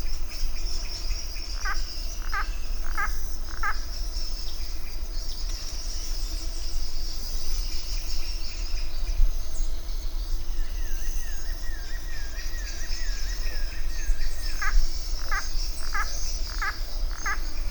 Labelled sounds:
Rio de Janeiro Antbird (Cercomacra brasiliana)
- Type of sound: song